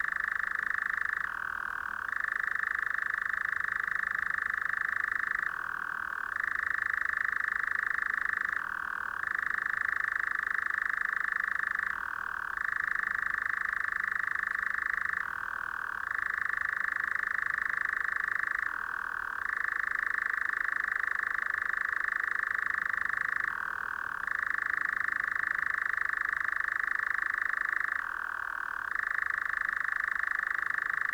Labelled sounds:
European Nightjar (Caprimulgus europaeus)